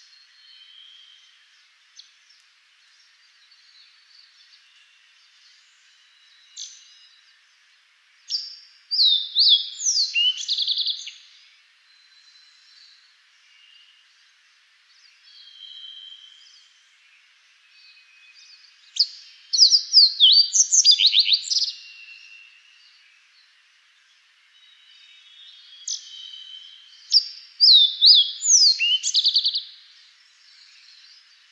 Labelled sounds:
Sooty Fox Sparrow (Passerella unalaschcensis)
- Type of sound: song